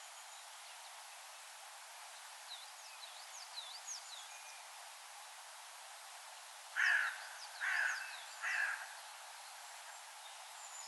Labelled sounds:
Carrion Crow (Corvus corone)
- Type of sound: call